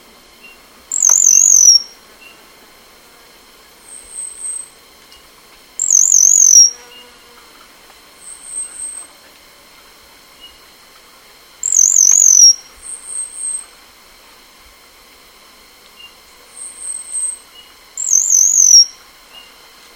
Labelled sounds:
Sulawesi Bush Warbler (Locustella castanea)
- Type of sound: call
- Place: Lore Lindu National Park, Sulawesi, Indonesia
- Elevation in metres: 1900
- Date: 2015-10-13 10:00